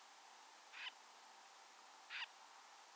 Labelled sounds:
Common Snipe (Gallinago gallinago)
- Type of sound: nocturnal flight call
- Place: Osona (near Prats de Lluçanès), Barcelona, Catalunya, Spain
- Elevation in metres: 700
- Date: 2021-10-11 00:06